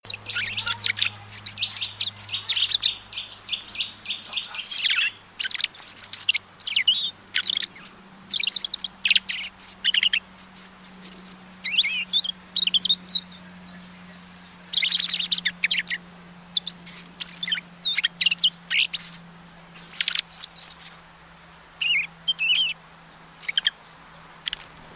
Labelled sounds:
European Robin (Erithacus rubecula)
- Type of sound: Subsong - This was a very weak song and I'm almost sure it is some kind of subso
- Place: Lancaster District (near Silverdale), Lancashire, England, United Kingdom
- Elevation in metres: 10
- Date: 2018-07-13 10:00
- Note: Recorded with my ZOOM H5 Handy recorder. Audacity high pass filter This robin was not scared, almost like birding on New Zealand. The bird was not scared and I could keep the recorder 30 cm from the bird. See picture: Picture 1 Picture 2 A very weak sound, and I guess it is some kind of subsong as the breeding season is over